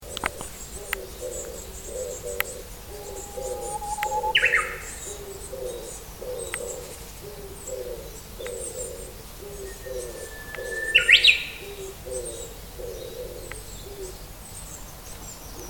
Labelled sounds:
Japanese Bush Warbler (Horornis diphone)
- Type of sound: song
- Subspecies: cantans
- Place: Miike Lake Kagoshima, Japan
- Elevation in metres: 100
- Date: 2014-05-28 08:00